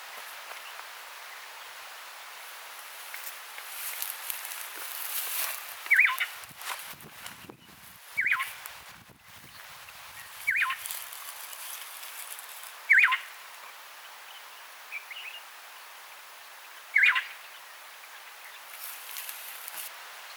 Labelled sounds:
Yellow-crowned Gonolek (Laniarius barbarus)
- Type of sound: call
- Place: Kakum NP (walkway), Ghana
- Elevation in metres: 220
- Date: 2018-04-25 06:00